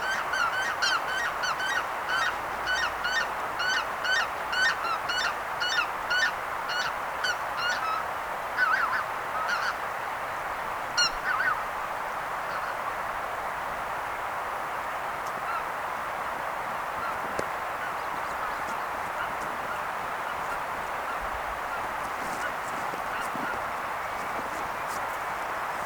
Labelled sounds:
Lesser White-fronted Goose (Anser erythropus)